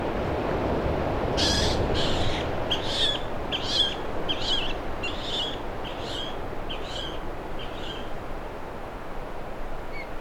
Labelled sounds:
Mewing Kingfisher (Todiramphus ruficollaris)
- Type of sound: flight call
- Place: Gravel Quarry, Mangaia, Puna Tavaenga, Cook Islands, New Zealand
- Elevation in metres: 20
- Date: 2017-03-14 09:30
- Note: Bird was perched on Pandanus while feeding on flying insects and suddenly flew off